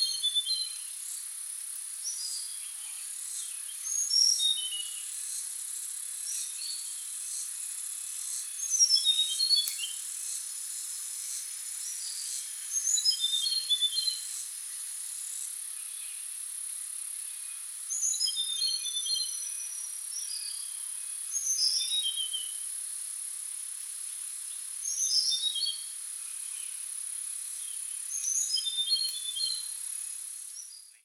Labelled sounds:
Hill Blue Flycatcher (Cyornis whitei)
- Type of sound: song